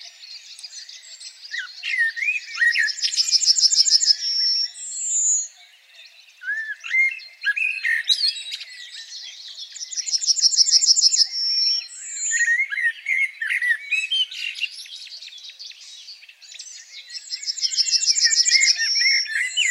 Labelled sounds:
Yellowhammer (Emberiza citrinella)
- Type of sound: song